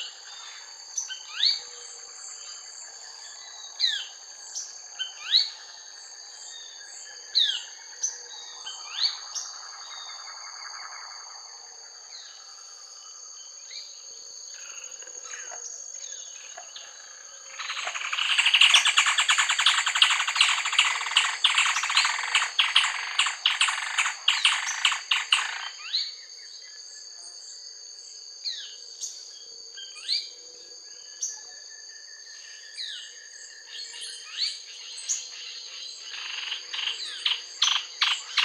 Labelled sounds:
Plain Softtail (Thripophaga fusciceps)